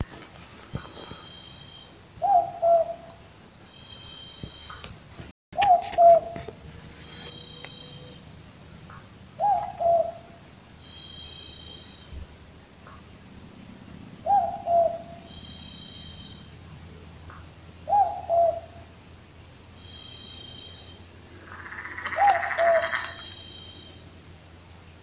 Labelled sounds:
Australian Boobook (Ninox boobook)
- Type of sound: call, song
- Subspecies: boobook
- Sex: male
- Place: Faulconbridge, Blue Mountains City Council, New South Wales, Australia
- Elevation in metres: 480
- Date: 2018-11-16 21:51
- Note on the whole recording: I was probably about 20 m away from the southern boobook, standing by the street. IIRC the sound was coming from a eucalypt, but I'm not sure. Normalized and some snippets may be silenced for noise. Feel free to send me additions for background species or suggestions for my recordings, or upload your edited version or excerpt of a species of the recording, linking to the original and you may let me know so that I can also link to it